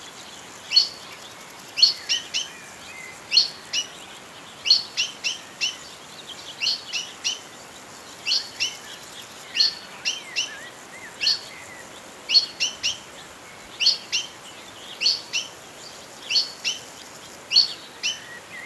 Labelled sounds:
Common Chaffinch (Fringilla coelebs)
- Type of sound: alarm call
- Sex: male
- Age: adult
- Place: Braux, Côte-d'Or, Bourgogne-Franche-Comté, France
- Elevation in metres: 340
- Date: 2022-06-23 17:00